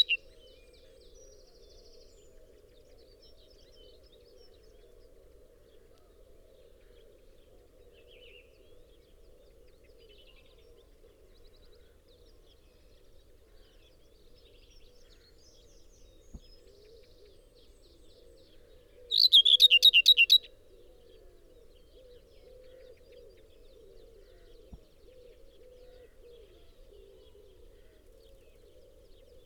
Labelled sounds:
Common Whitethroat (Curruca communis)